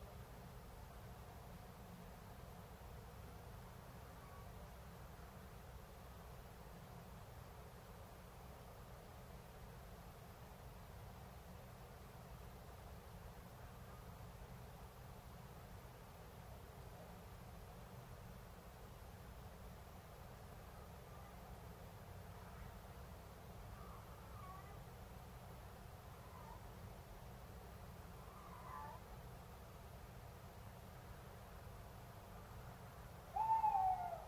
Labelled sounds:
Tawny Owl (Strix aluco)
- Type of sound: song